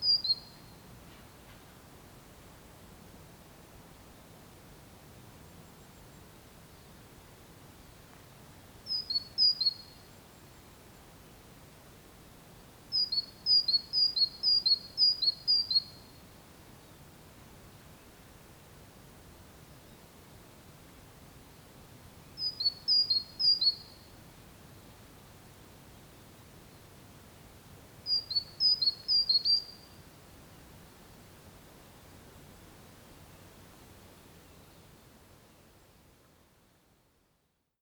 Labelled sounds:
Great Tit (Parus major)
- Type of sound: song